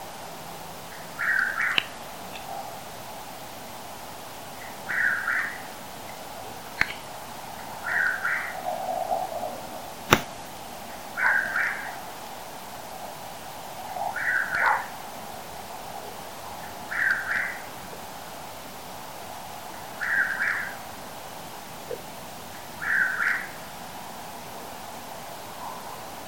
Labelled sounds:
Chuck-will's-widow (Antrostomus carolinensis)
- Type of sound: song
- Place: South Kingstown, Washington County, Rhode Island, United States
- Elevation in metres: 30
- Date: 2015-05-02 20:30